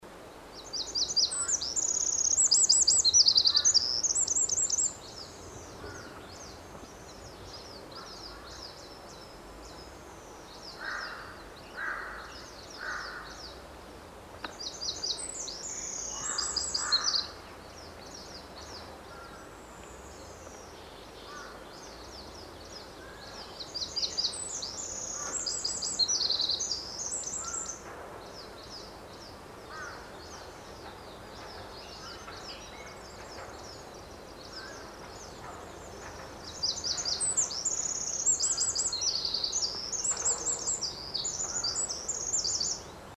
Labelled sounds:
Eurasian Wren (Troglodytes troglodytes)
- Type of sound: song
- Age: adult
- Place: Zhangjiakou, Hebei, China
- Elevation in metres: 1300
- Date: 2023-07-01 08:52